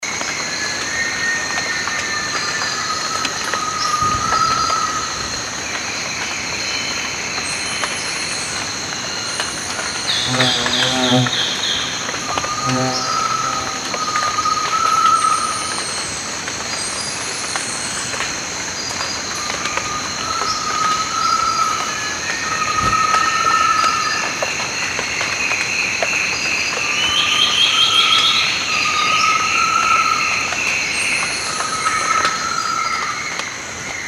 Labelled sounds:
Great Tinamou (Tinamus major)
- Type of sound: song
- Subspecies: latifrons
- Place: Esmeraldas: right bank Rio Santiago, above Estero Pote 7 km E Playa de Oro, Ecuador
- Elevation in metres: 120
- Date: 1999-10-18 6:00